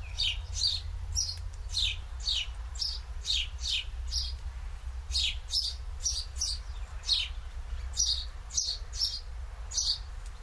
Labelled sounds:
House Sparrow (Passer domesticus)
- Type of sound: song